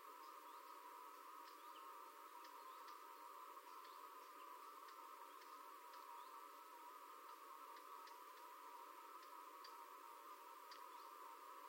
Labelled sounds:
Eurasian Blackcap (Sylvia atricapilla)